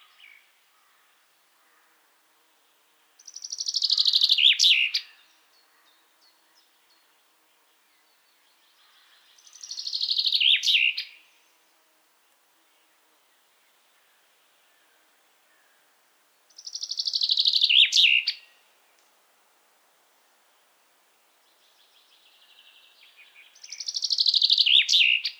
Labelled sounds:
Common Chaffinch (Fringilla coelebs)
- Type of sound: song